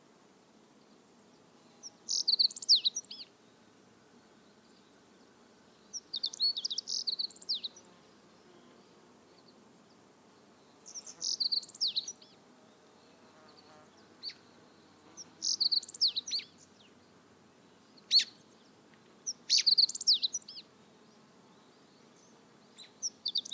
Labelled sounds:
Meadow Bunting (Emberiza cioides)
- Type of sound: song